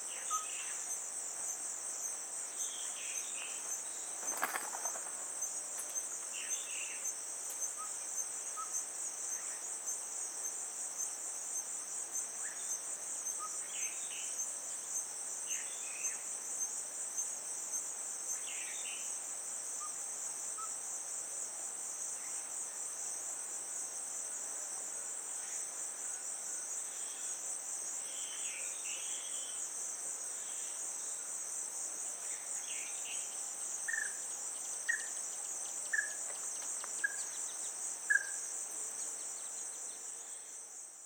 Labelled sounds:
Yellow-fronted Tinkerbird (Pogoniulus chrysoconus)
- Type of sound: song